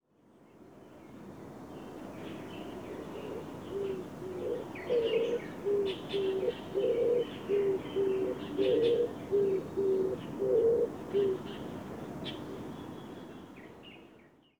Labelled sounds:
Oriental Turtle Dove (Streptopelia orientalis)
- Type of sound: song
- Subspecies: orientalis
- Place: Sheshan National Forest Park, Shanghai, China
- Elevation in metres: 30
- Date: 2024-02-09 08:27